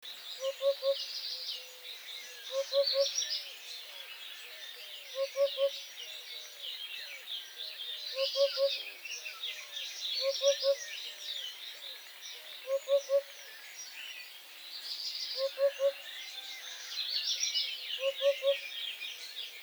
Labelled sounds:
Eurasian Hoopoe (Upupa epops)
- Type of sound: call, song, aggressive call
- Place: Betzental (near Ihringen), Breisgau-Hochschwarzwald, Freiburg, Baden-Württemberg, Germany
- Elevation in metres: 240
- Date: 2020-05-20 05:30